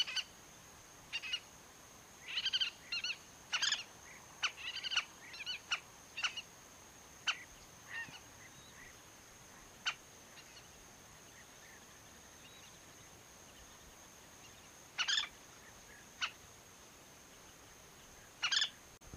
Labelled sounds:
Collared Pratincole (Glareola pratincola)
- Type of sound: alarm call